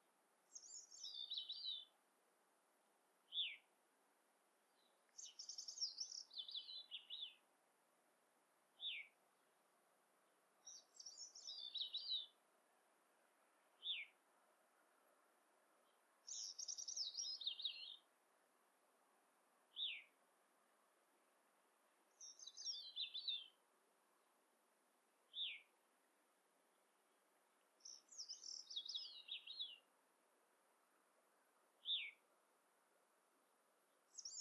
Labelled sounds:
Grey-cheeked Thrush (Catharus minimus)